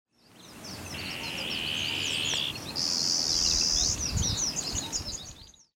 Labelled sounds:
Plain-colored Seedeater (Catamenia inornata)
- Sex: male
- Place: Túquerres, Narino, Colombia
- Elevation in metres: 3300
- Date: 2022-12-11 07:00